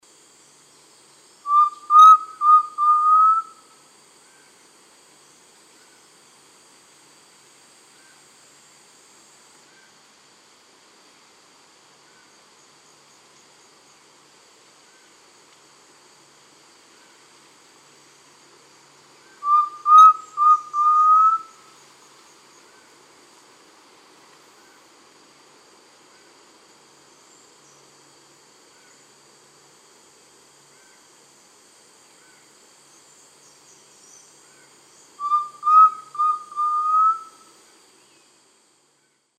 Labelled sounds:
Undulated Tinamou (Crypturellus undulatus)
- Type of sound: Song
- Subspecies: undulatus
- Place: Aquidauana, Brazil
- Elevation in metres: 174
- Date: 2000-01-11 09:05
- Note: Road to Barra Mansa. Semi-deciduous forest